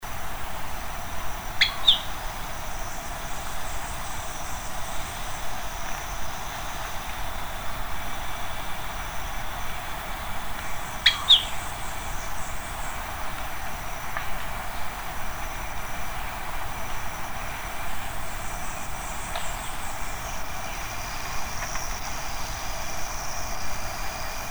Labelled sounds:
Striolated Manakin (Machaeropterus striolatus)
- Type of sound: call
- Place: Estacion La Pradera (parte alta), Municipio Don Matias, Antioquia, Colombia
- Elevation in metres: 1550
- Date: 2000-06-19 10:50